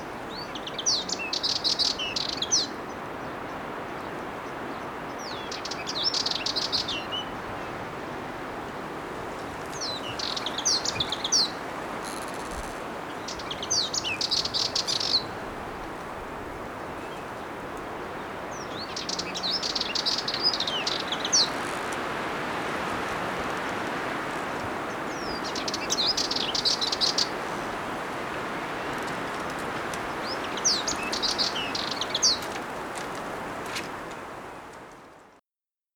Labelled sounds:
Sardinian Warbler (Curruca melanocephala)
- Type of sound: song